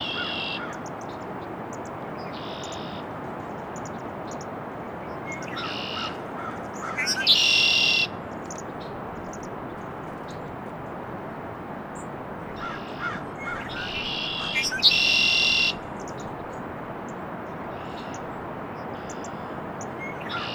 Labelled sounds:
Red-winged Blackbird (Agelaius phoeniceus)
- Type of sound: call, song
- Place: Ottawa, Ottawa Division, Ontario, Canada
- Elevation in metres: 60
- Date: 2018-03-04 07:00
- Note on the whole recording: Red-winged blackbird singing from a low shrub with calls in between songs. Other red-winged blackbirds are audible in the background. Recorded using a Sennheiser ME66 and a Tascam DR-05